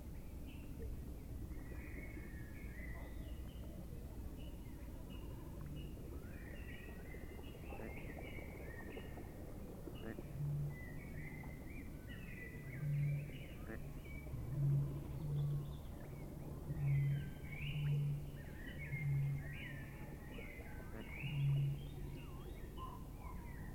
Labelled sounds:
Eurasian Bittern (Botaurus stellaris)
- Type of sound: song